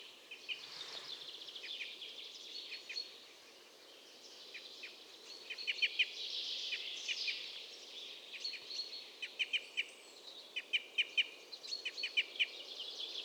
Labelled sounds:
Red Crossbill (Loxia curvirostra)
- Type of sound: alarm call, excitement calls
- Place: Saint-Léger-en-Yvelines, Yvelines, Île-de-France, France
- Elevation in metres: 130
- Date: 2021-03-07 08:00